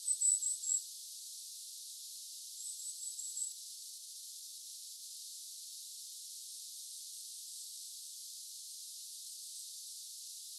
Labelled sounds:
Goldcrest (Regulus regulus)
- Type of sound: call